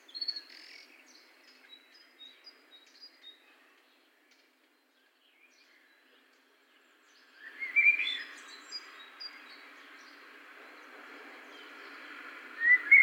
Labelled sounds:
Common Blackbird (Turdus merula)